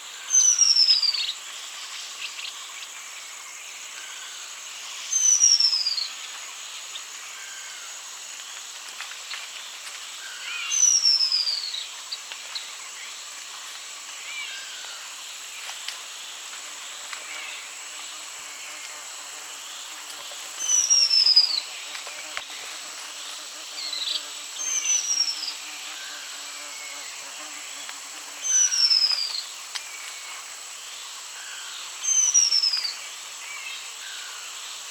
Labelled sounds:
Grey-throated Babbler (Stachyris nigriceps)
- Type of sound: song
- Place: Bird Trail, Phu Suan Sai National Park, Thailand
- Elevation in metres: 1000
- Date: 2014-07-05 16:00